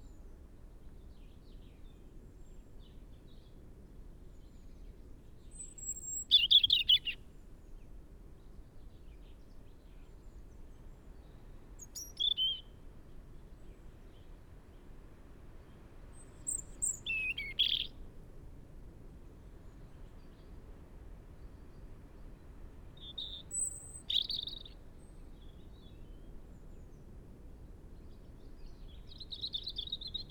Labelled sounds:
European Robin (Erithacus rubecula)
- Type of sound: song